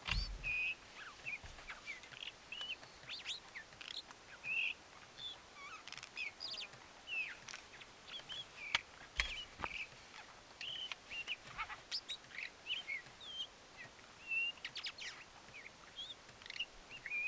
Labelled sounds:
Ant-eating Chat (Myrmecocichla formicivora)
- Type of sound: call